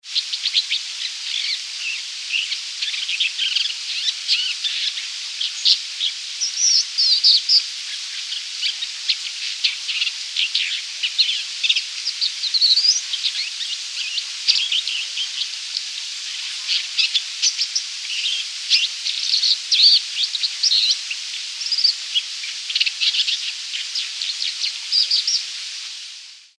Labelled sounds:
White-banded Mockingbird (Mimus triurus)
- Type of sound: song
- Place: Termas de Caimancito, Jujuy, Argentina
- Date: 2005-08-02